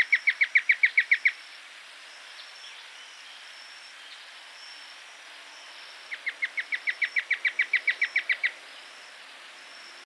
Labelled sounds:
Black-hooded Antwren (Formicivora erythronotos)